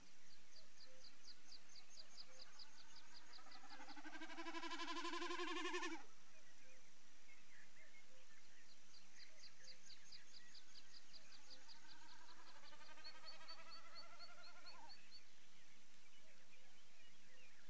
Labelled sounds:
Common Snipe (Gallinago gallinago)
- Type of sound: song
- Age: adult
- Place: Lawki Swamp, Biebrza NP, Gm. Trzcianne, moniecki, podlaskie, Poland
- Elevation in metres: 100
- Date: 2020-06-16 7:05
- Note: swamp, automatic record